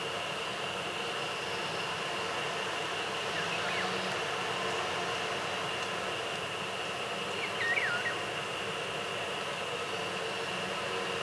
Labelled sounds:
Eurasian Golden Oriole (Oriolus oriolus)
- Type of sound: nocturnal flight call
- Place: Montpellier, Hérault, Occitanie, France
- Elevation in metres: 40
- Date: 2023-05-28 04:00